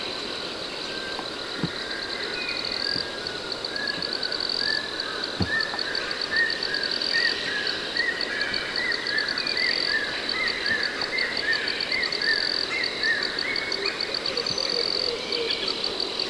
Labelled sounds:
Barred Long-tailed Cuckoo (Cercococcyx montanus)
- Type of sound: call
- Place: Vikongwa camp and general area, Ndundulu, Udzungwa Mts, Tanzania
- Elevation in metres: 1385
- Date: 2018-11-02 08:16